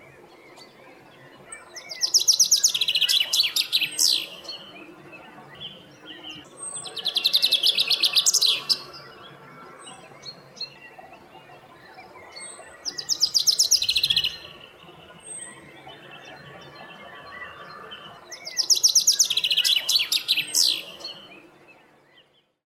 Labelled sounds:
Common Chaffinch (Fringilla coelebs)
- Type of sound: song